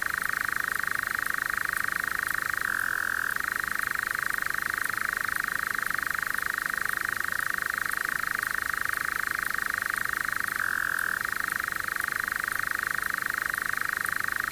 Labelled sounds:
European Nightjar (Caprimulgus europaeus)
- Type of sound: song